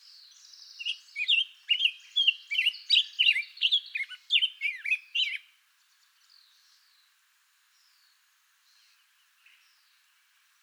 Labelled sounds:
Black-headed Grosbeak (Pheucticus melanocephalus)
- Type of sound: song